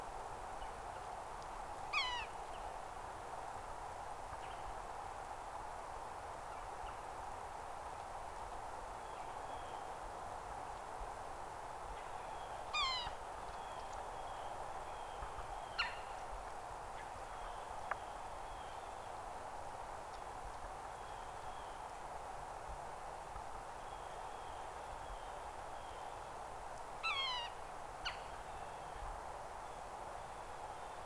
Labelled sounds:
Yellow-bellied Sapsucker (Sphyrapicus varius)
- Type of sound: call
- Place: Upper Moreland Township (near Bryn Athyn), Montgomery County, Pennsylvania, United States
- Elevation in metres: 80
- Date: 2024-01-06 12:19